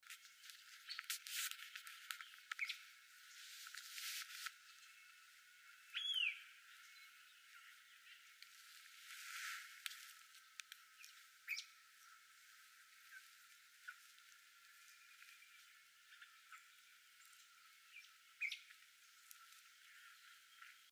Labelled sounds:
Blue Mockingbird (Melanotis caerulescens)
- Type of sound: call
- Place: Cuitzeo del Porvenir, Cuitzeo, Michoacán, Mexico
- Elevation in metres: 1900
- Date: 2018-03-10 09:30
- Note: Bird also recorded in video